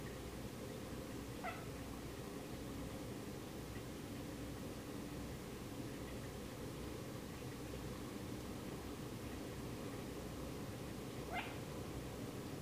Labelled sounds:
Long-eared Owl (Asio otus)
- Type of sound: nocturnal flight call
- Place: Maubeuge, Nord, Hauts-de-France, France
- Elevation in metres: 150
- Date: 2022-09-16 03:46
- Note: Flight calls of a male!